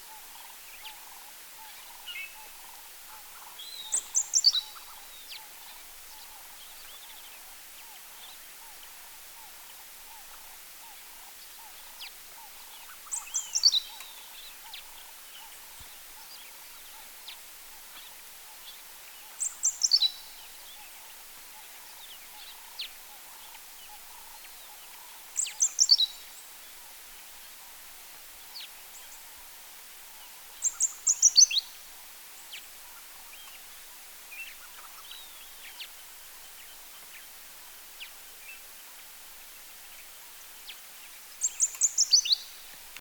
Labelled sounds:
Pink-breasted Lark (Calendulauda poecilosterna)
- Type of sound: song